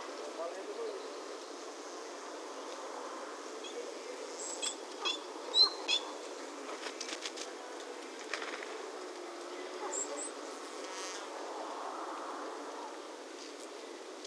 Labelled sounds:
Corsican Finch (Carduelis corsicana)
- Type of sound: call, flight call, song, wing noise
- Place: Sant'Antonino, Haute-Corse, Corse, France
- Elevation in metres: 420
- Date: 2021-02-26 11:30